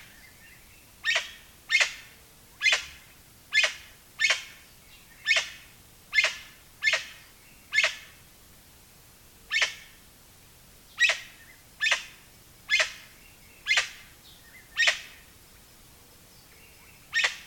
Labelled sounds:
Colombian Chachalaca (Ortalis columbiana)
- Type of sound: call